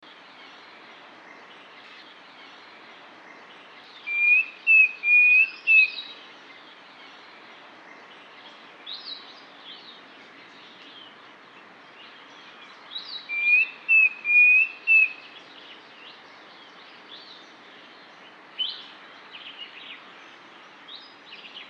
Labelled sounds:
Klaas's Cuckoo (Chrysococcyx klaas)
- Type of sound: song
- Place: Ebb & Flo area, Wilderness National Park, South Cape DC, Western Cape, South Africa
- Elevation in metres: 20
- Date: 2019-11-16 06:26